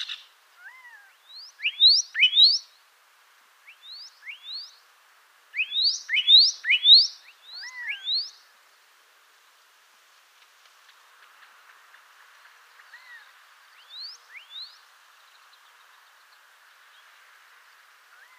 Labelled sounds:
Pyrrhuloxia (Cardinalis sinuatus)